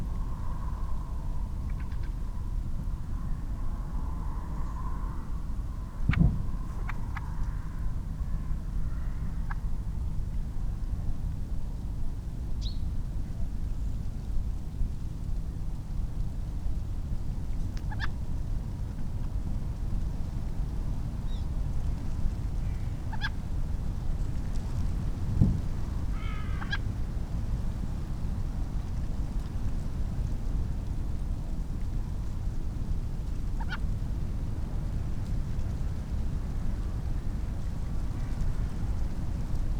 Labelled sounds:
Fieldfare (Turdus pilaris)
- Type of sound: call, flight call
- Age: adult
- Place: Ryedale District (near West Lutton), North Yorkshire, England, United Kingdom
- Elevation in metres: 130
- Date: 2022-12-28 08:31
- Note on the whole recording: Fieldfare call ... unattended extended time edited recording ... background noise